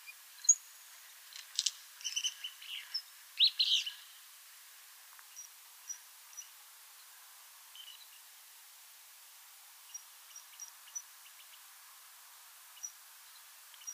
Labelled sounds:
Willow Flycatcher (Empidonax traillii)